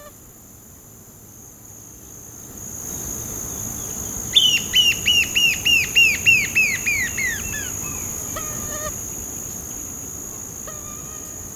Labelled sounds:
Narrow-billed Woodcreeper (Lepidocolaptes angustirostris)
- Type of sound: song
- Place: Victoria, Entre Ríos, Argentina
- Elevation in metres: 10
- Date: 2021-03-04 12:30